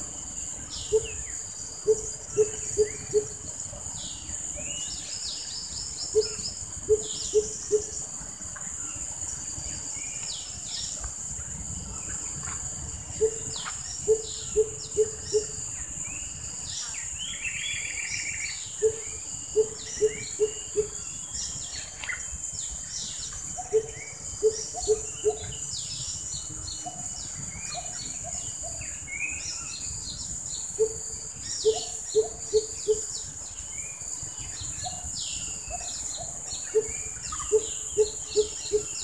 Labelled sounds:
Lesser Coucal (Centropus bengalensis)
- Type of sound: call